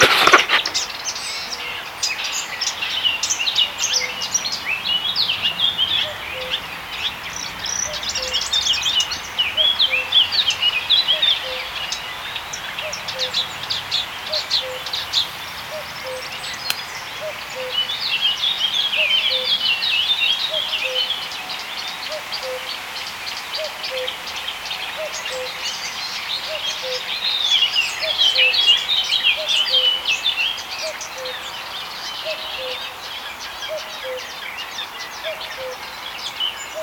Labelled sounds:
Common Cuckoo (Cuculus canorus)
- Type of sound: song
- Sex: male
- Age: adult
- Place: Drenje Ščitarjevsko, Općina Velika Gorica, Zagrebačka županija, Croatia
- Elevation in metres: 100
- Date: 2023-05-21 09:30